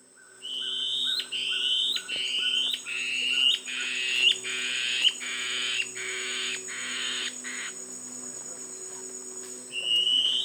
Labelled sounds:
White-throated Antbird (Oneillornis salvini)
- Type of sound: song
- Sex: male
- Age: adult
- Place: Humaitá, Amazonas, Brazil
- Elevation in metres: 60
- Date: 2023-09-28 08:00